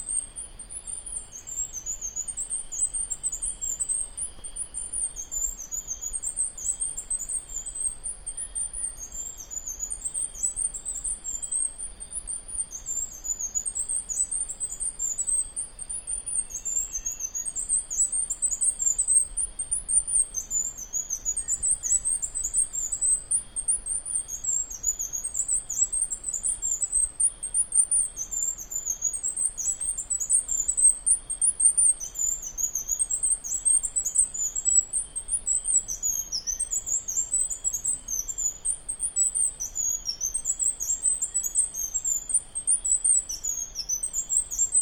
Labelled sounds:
Olive Finch (Arremon castaneiceps)
- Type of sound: song